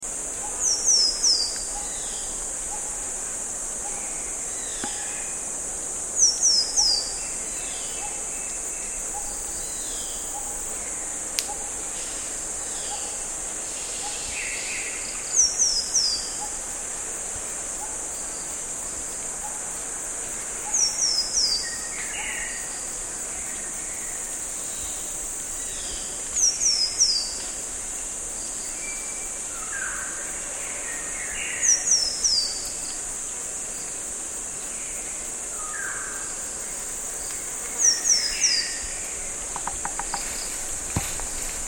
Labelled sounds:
White-fronted Tit (Sittiparus semilarvatus)
- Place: Subic Bay, Luzon, Philippines
- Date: 2009-04-21 09:00